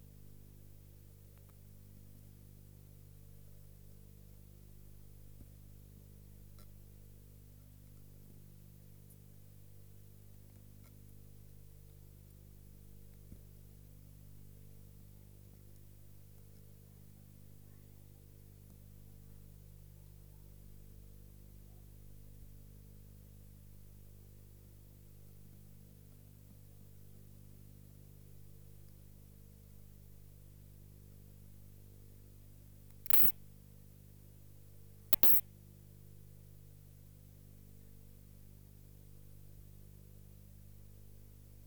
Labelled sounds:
Cyprian Plump Bush-cricket (Isophya mavromoustakisi)
- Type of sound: calling song